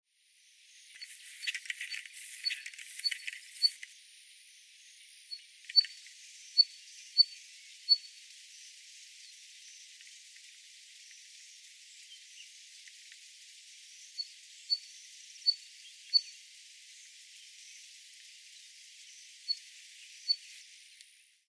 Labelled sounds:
Fan-tailed Grassbird (Catriscus brevirostris)
- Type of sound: song
- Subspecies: alexinae
- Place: Chania River below Thika, Kenya
- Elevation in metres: 1430
- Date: 2015-10-24 13:45
- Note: Singing from tall grass and thicket along a narrow drainage line in otherwise dry open savannah grassland